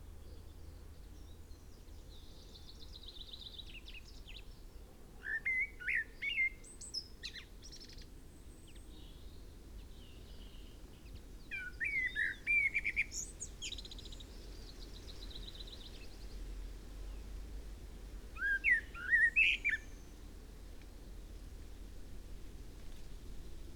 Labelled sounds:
Common Blackbird (Turdus merula)
- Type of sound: song